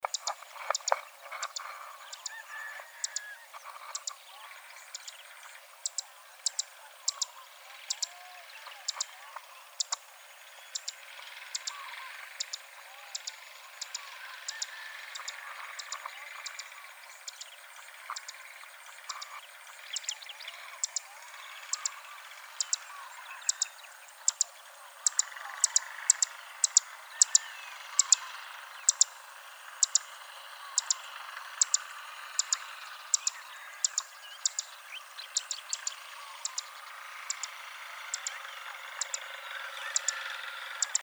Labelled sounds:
Zitting Cisticola (Cisticola juncidis)
- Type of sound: flight call, song
- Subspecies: tinnabulans
- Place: Phnom Krom Marsh, nr Siem Reap, Cambodia
- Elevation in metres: 10
- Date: 2013-03-13 06:55
- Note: This individual was doing a display flight that consisted of flying over its (presumed) territory in an undulatory manner, going first to one end, then back to another etc. The very begginning of the call, a series of introductory notes made as it first starts, is misssing [but present on some of my other recordings of this species at this site]. Same individual as on XC128059 and XC128061